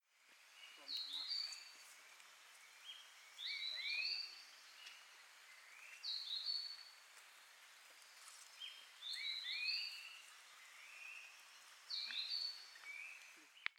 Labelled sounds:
Grey-headed Canary-flycatcher (Culicicapa ceylonensis)
- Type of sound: song
- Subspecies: antioxantha
- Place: Cibodas Botanical Garden, Jawa Barat, Indonesia
- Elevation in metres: 1400
- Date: 2016-05-16 05:30